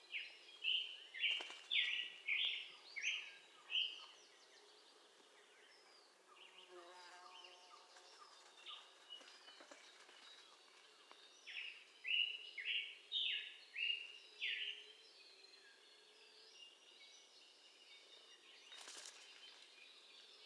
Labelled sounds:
Hepatic Tanager (Piranga hepatica)